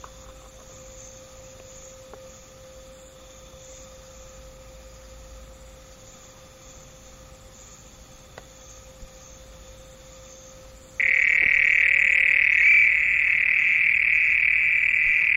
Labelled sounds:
Rhinella granulosa